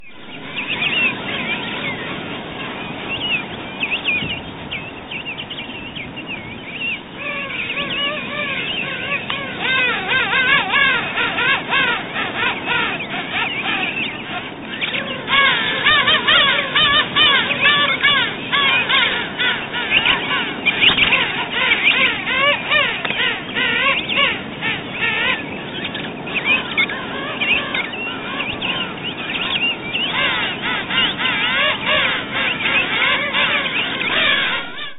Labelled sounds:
King Penguin (Aptenodytes patagonicus)
- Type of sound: begging call, song
- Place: Petite manchotière, Possession Island, Crozet, France
- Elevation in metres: 2
- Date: 2005-08-14 13:00
- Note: Various parent's songs and old-chick's calls around the colony in august, when they only recognise each other by their voices